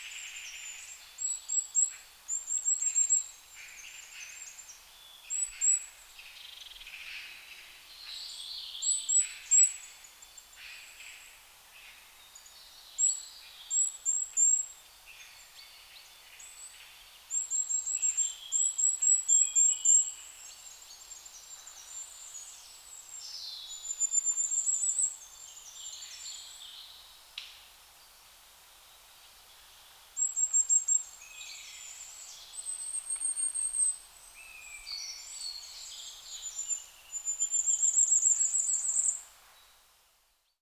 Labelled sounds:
Common Firecrest (Regulus ignicapilla)
- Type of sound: song